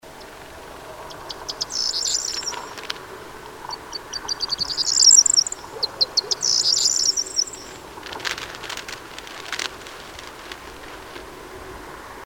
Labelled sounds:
Corn Bunting (Emberiza calandra)
- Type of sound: call, flight call, song
- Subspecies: calandra
- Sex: male
- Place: Domaniewice (near Krępa), Łowicz County, Lodzkie, Poland
- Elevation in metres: 90
- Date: 2013-03-23 17:00
- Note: situation preceding the fighting by 3 males and fighting - at list two males sing in the distance of 1m